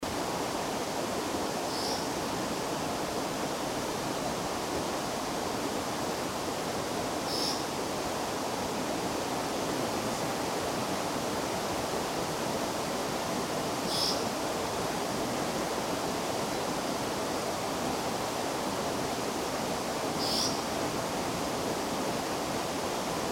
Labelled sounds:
Blue Whistling Thrush (Myophonus caeruleus)
- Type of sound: call
- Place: Khao Yai National Park, Nakhon Ratchasima, Thailand
- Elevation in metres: 750
- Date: 2017-07-21 12:17